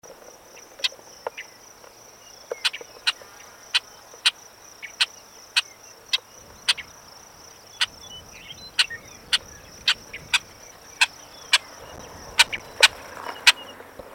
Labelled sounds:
Brewer's Blackbird (Euphagus cyanocephalus)
- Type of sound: call
- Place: Wildlife Loop Rd, Custer State Park, South Dakota, United States
- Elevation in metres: 1200
- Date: 2012-06-19 10:52
- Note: Natural calls from a bird perched on a fence post in short grass prairie while carrying an insect in its bill. Same individual as XC104521